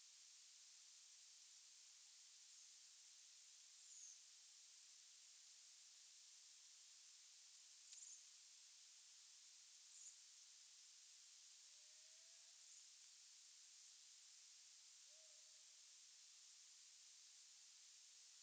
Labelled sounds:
Redwing (Turdus iliacus)
- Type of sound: call, flight call
- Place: Ribeira de Pena e Santo Aleixo de Além-Tâmega (near Ribeira de Pena), Ribeira de Pena, Vila Real, Portugal
- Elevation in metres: 700
- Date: 2021-01-19 17:30